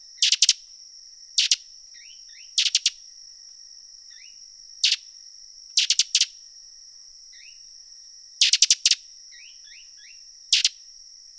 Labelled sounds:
Fulvous-crested Tanager (Tachyphonus surinamus)
- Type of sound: call